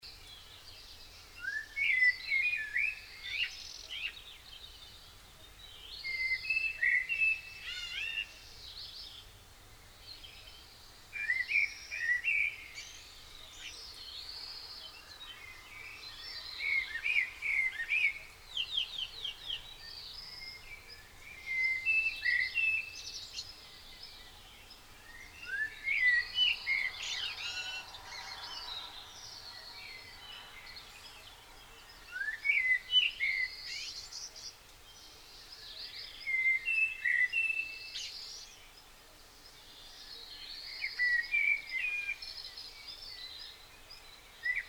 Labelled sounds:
Common Blackbird (Turdus merula)
- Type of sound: dawn song, song
- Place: Urtx, La Cerdanya, Catalunya, Spain
- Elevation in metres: 1200
- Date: 2024-05-02 06:30